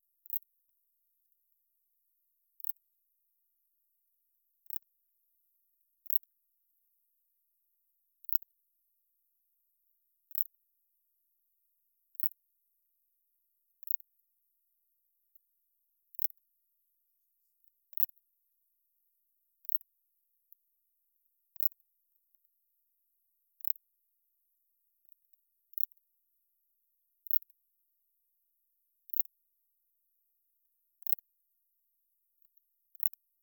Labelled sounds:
Mediterranean Katydid (Phaneroptera nana)
- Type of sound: calling song